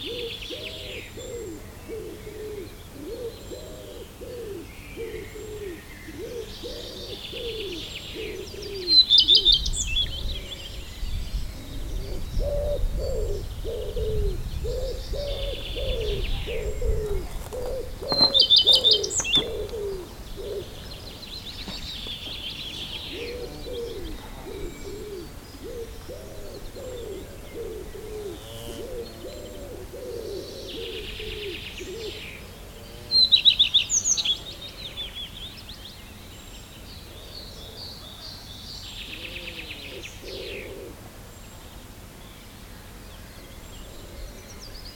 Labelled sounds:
Common Redstart (Phoenicurus phoenicurus)
- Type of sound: song